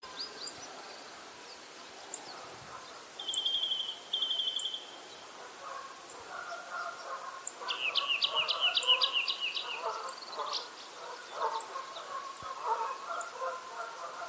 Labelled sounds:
Rock Wren (Salpinctes obsoletus)
- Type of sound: song
- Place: Lake Berryessa Monticello Dam, Napa County, California, United States
- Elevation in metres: 150
- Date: 2020-04-30 08:00